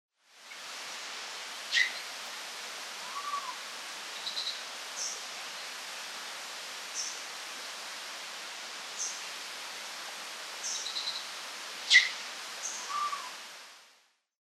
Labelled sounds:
Cockerell's Fantail (Rhipidura cockerelli)
- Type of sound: call
- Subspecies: septentrionalis
- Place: Aiope headwaters, Kunua District, Autonomous Region of Bougainville, Papua New Guinea
- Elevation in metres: 1200
- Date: 2019-11-01 07:50